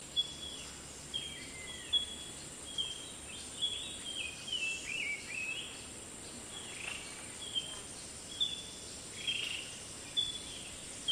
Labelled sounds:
Olive Sunbird (Cyanomitra olivacea)
- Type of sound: song
- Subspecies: guineensis
- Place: Parc National du Banco, Ivory Coast
- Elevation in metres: 30
- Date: 2016-07-01 09:30